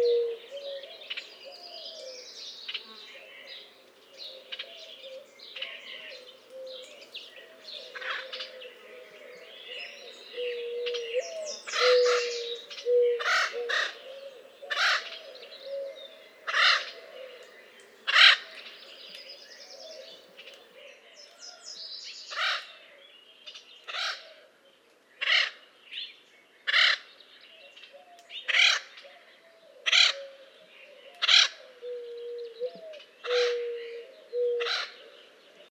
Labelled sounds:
Mourning Dove (Zenaida macroura)
- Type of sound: song